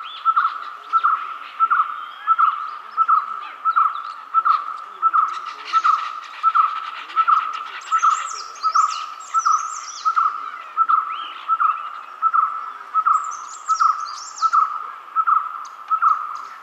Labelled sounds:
White-cheeked Barbet (Psilopogon viridis)
- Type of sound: song